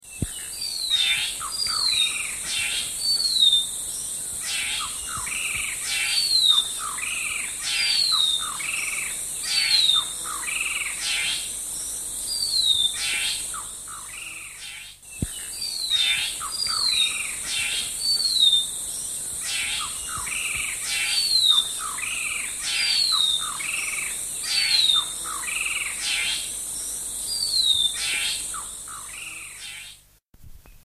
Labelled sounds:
Fülleborn's Boubou (Laniarius fuelleborni)
- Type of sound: call
- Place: Ndundulu, Udzungwa Mts, Iringa Region, Tanzania